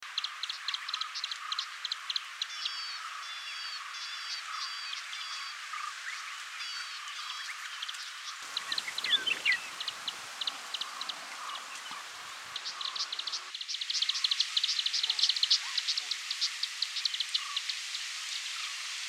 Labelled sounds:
Plain Prinia (Prinia inornata)
- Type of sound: call
- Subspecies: franklinii
- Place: above Deshadan Hotel, Munnar, Pallivasal, Idukki, Kerala, India
- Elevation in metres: 1700
- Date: 2016-02-04 07:00